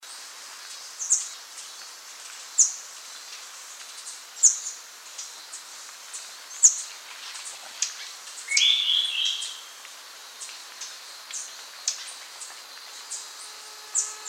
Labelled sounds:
Yellow-backed Tanager (Hemithraupis flavicollis)
- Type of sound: call
- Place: Estação Ecológica de Murici, Murici, Alagoas, Brazil
- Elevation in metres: 570
- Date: 2017-10-30 12:00
- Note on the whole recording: DCB 739-17